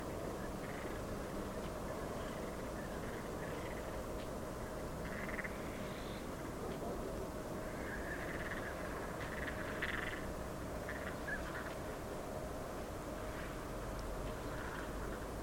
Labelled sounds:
Northern Pintail (Anas acuta)
- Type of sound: nocturnal flight call
- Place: Mouroux, Seine-et-Marne, Île-de-France, France
- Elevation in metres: 140
- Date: 2022-03-14 00:30